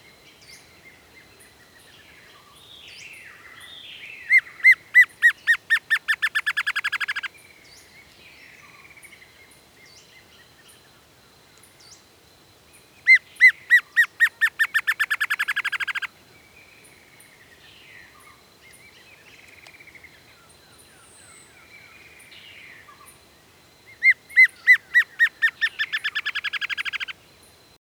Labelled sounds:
Plain Antvireo (Dysithamnus mentalis)
- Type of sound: song